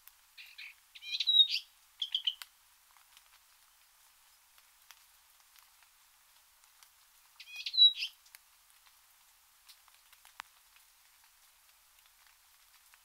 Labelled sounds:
Blyth's Reed Warbler (Acrocephalus dumetorum)